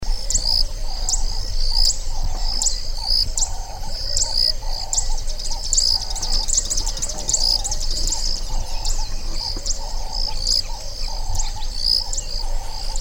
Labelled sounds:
Zitting Cisticola (Cisticola juncidis)
- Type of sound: flight call
- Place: Kruger Park, Ehlanzeni, Mpumalanga, South Africa
- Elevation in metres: 360
- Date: 2017-03-05 06:30
- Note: Cisticola calling during display flight above car